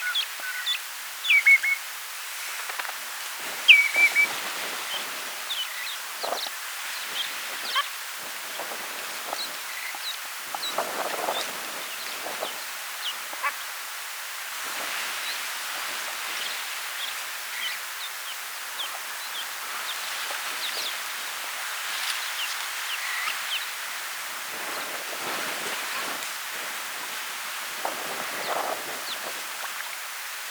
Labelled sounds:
Common Scoter (Melanitta nigra)
- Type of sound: begging call, call
- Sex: female
- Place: Northeastern Region, Iceland
- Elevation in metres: 280
- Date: 2018-07-28 21:00